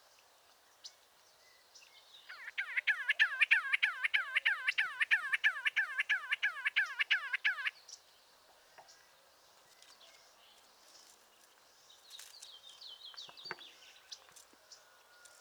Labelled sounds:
Boucard's Wren (Campylorhynchus jocosus)
- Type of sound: song